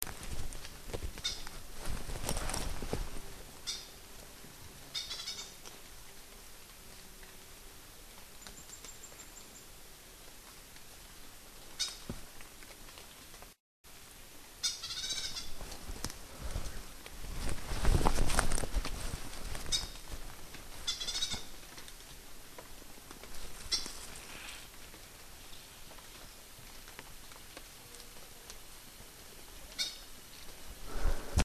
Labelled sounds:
Grass-green Tanager (Chlorornis riefferii)
- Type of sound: call
- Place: Colombia Alto Cantagallos, San Vicente, Yariguies, Santander, 06°49’N, 73°22, Colombia
- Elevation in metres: 2400